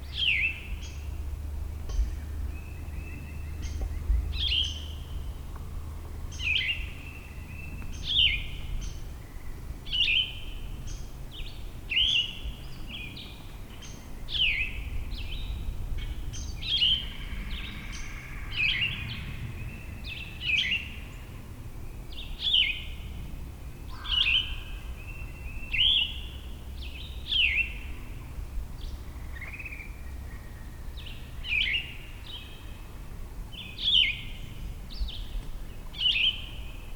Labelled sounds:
Yellow-throated Vireo (Vireo flavifrons)
- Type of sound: song